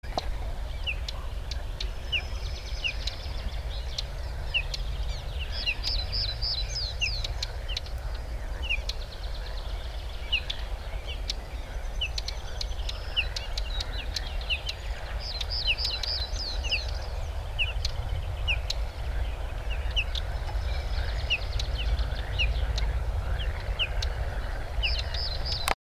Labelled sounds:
Whinchat (Saxicola rubetra)
- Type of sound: alarm call
- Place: Kurzętnik, Nowe Miasto County, Warmińsko-mazurskie, Poland
- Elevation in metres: 80
- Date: 2013-06-15 07:30
- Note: Głos zaniepokojenia w pobliżu gniazda